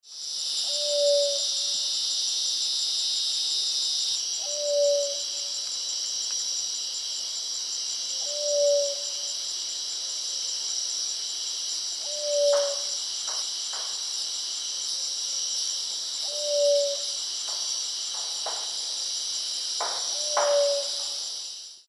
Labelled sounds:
Grey-fronted Dove (Leptotila rufaxilla)
- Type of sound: song
- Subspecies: pallidipectus
- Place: Ouanary, piste abattis, French Guiana
- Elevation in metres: 30
- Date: 2010-03-10